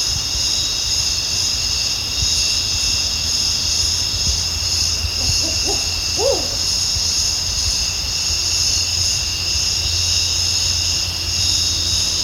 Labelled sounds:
Black-and-white Owl (Strix nigrolineata)